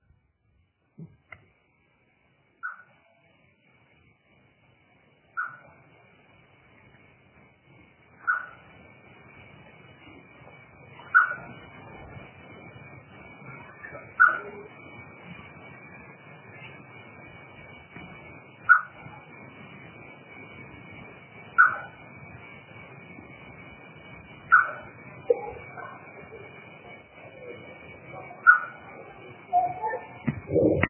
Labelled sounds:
Jerdon's Nightjar (Caprimulgus atripennis)
- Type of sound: call
- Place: Kankavli (near Lore No 1), Sindhudurg, Maharashtra, India
- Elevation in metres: 120
- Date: 2016-05-20 20:30
- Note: This call recorded during the night at 8.30 p.m. at Lore No,1 village, Sindhudurg Kankavli